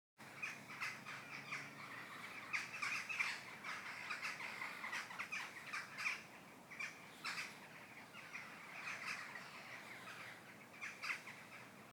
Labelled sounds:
Western Jackdaw (Coloeus monedula)
- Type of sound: call
- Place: Tandy's Lane, Dublin, Ireland
- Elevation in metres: 56
- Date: 2015-09-08 20:24